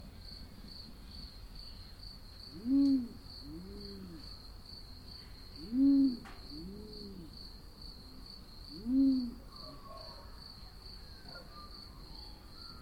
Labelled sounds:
White-headed Pigeon (Columba leucomela)
- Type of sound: song
- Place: Dayboro, Moreton Bay Region, Queensland, Australia
- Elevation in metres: 50
- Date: 2020-01-29 06:00
- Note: Taken from bedroom-window using Sony PCM-D100